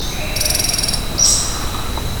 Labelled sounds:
Foothill Stipplethroat (Epinecrophylla spodionota)
- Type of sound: call
- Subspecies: spodionota
- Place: Wildsumaco, 5km NW Guagua Sumaco, Napo, Ecuador
- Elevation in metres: 1400
- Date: 2011-07-21 12:00